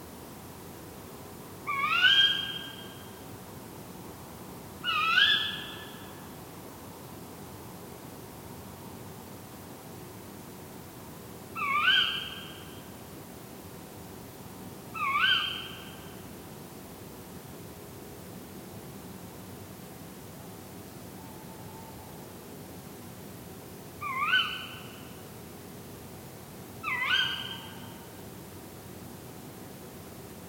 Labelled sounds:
Tawny Owl (Strix aluco)
- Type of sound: call
- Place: Kalmthout, Antwerpen, Vlaanderen, Belgium
- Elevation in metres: 20
- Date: 2020-10-23 08:00